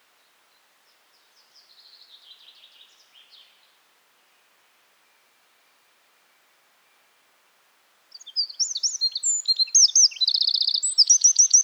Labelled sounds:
Eurasian Wren (Troglodytes troglodytes)
- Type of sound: song